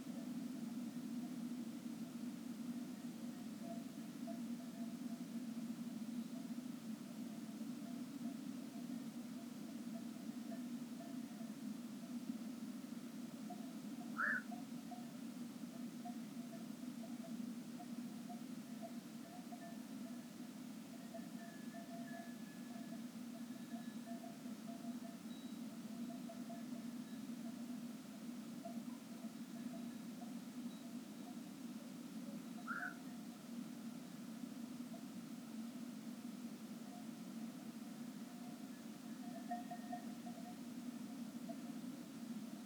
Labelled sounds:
Black-crowned Night Heron (Nycticorax nycticorax)
- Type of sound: nocturnal flight call